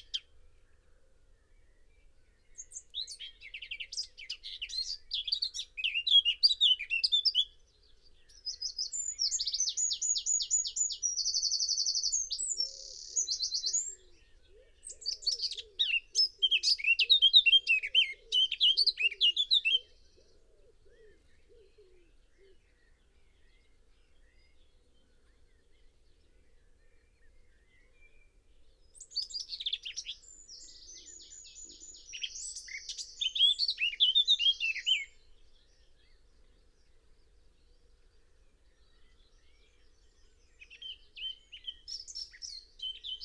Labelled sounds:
Eurasian Blackcap (Sylvia atricapilla)